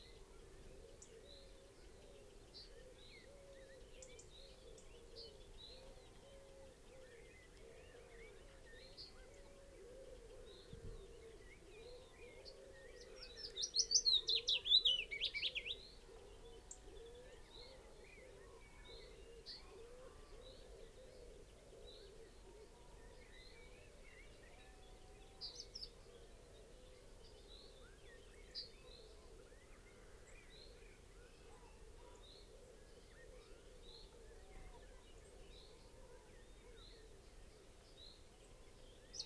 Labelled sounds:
Willow Warbler (Phylloscopus trochilus)
- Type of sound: song